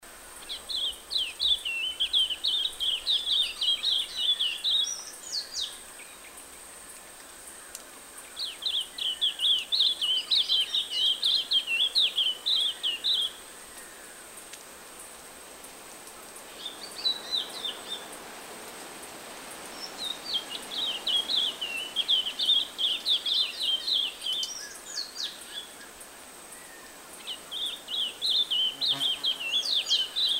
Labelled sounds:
Malagasy White-eye (Zosterops maderaspatanus)
- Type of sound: song
- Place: Zombitse-Vohibasia National Park, Madagascar
- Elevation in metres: 800
- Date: 2013-11-23 11:00